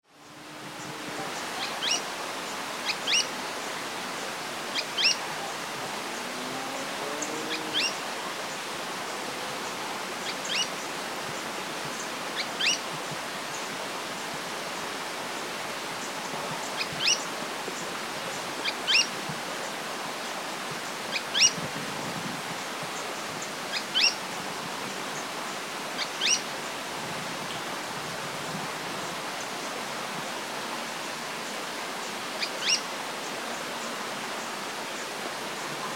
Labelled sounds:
Azara's Spinetail (Synallaxis azarae)
- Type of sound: song
- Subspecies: media
- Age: adult
- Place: Hoya de Loja - Quebrada Quilloyacu, Ecuador
- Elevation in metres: 2300
- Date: 2016-09-13 08:00